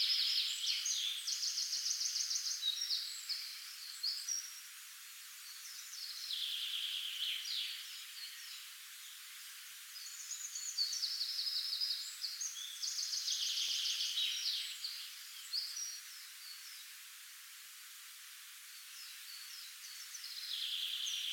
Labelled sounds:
Eurasian Wren (Troglodytes troglodytes)
- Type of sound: song